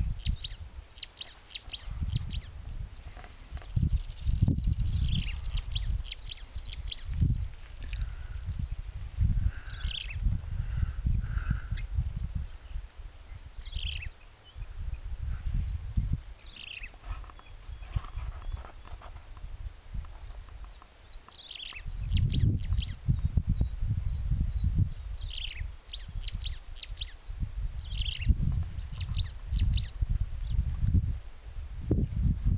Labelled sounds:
Levaillant's Cisticola (Cisticola tinniens)
- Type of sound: call